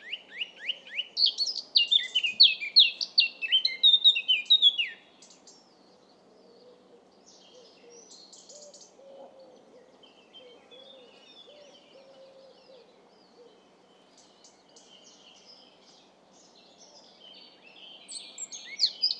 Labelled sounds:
Eurasian Blackcap (Sylvia atricapilla)
- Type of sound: song